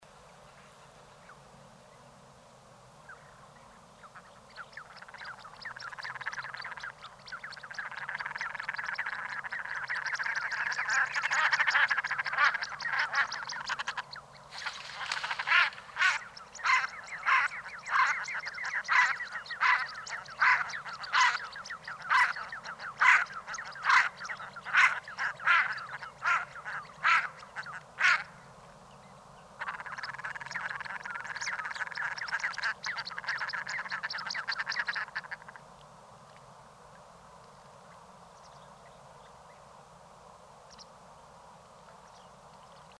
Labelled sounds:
Common Shelduck (Tadorna tadorna)
- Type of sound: call, song
- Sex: female, male
- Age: adult
- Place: Fraga, Baix Cinca, Aragó, Spain
- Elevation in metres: 100
- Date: 2024-01-28 13:00